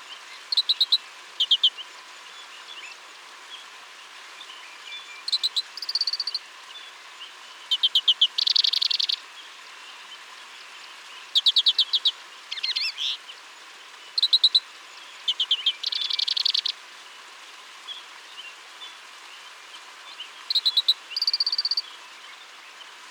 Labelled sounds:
Grey-capped Greenfinch (Chloris sinica)
- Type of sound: song